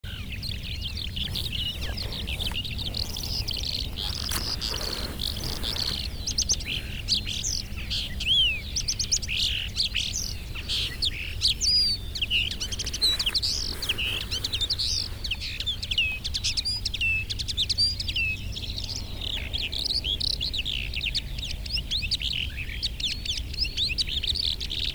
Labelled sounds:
Calandra Lark (Melanocorypha calandra)
- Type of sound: song
- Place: Dubovka, Dubovskiy rayon, Volgogradskaya oblast', Russian Federation
- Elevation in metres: 60
- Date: 2017-04-17 04:00